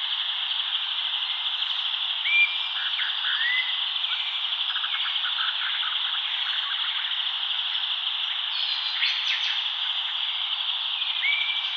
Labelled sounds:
Tanzanian Illadopsis (Illadopsis distans)